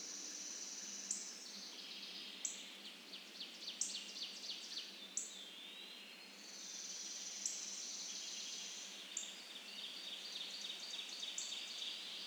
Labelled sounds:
Ovenbird (Seiurus aurocapilla)
- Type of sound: song